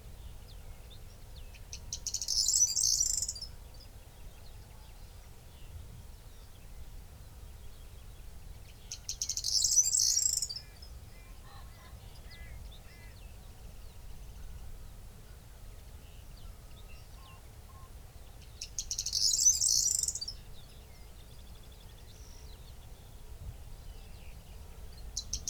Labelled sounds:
Corn Bunting (Emberiza calandra)
- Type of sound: song